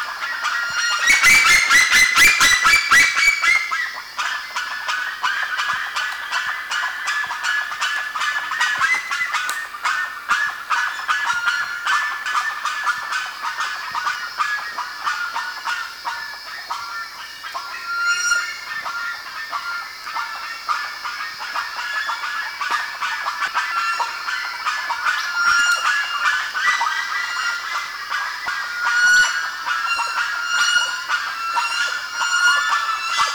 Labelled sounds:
Cauca Guan (Penelope perspicax)